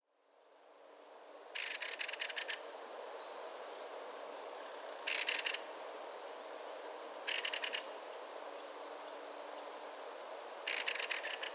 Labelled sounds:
Mistle Thrush (Turdus viscivorus)
- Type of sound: alarm call
- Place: Sobrarbe (near San Lorién), Huesca, Aragón, Spain
- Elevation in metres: 850
- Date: 2024-01-21 17:26